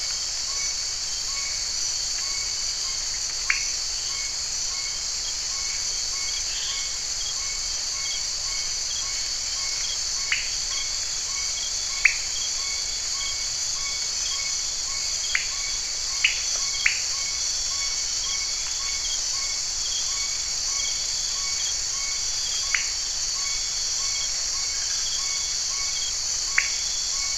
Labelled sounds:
Blackish Nightjar (Nyctipolus nigrescens)
- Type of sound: call